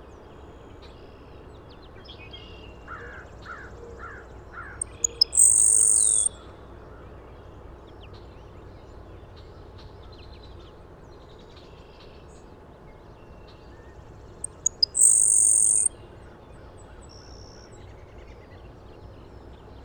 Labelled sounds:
Grasshopper Sparrow (Ammodramus savannarum)
- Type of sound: song